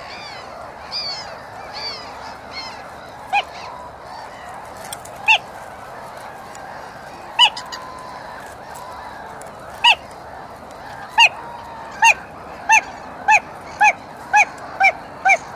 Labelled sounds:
Little Crake (Zapornia parva)
- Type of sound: song